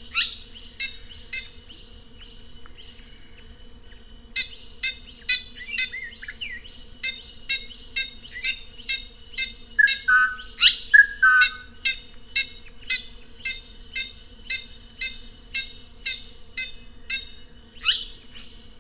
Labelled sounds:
Greater Racket-tailed Drongo (Dicrurus paradiseus)
- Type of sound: call